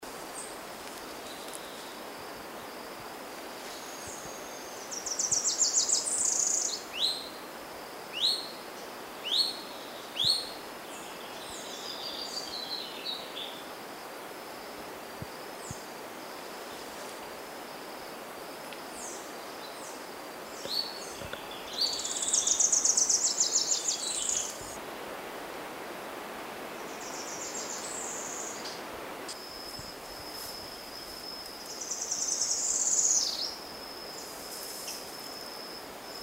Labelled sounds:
Tropical Parula (Setophaga pitiayumi)
- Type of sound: song
- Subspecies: pitiayumi
- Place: Calilegua National Park, Jujuy, Argentina
- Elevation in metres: 800
- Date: 2009-03-13